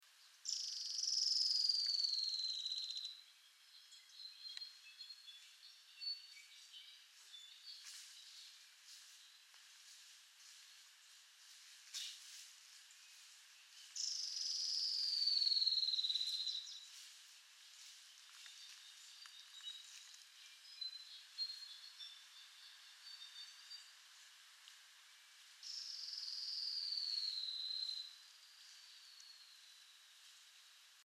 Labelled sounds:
White-striped Woodcreeper (Lepidocolaptes leucogaster)
- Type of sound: song
- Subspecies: umbrosus
- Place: Reserva de la Chara Pinta (Tufted Jay Preserve), Sinaloa, Mexico
- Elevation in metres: 2100
- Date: 2019-04-20 14:32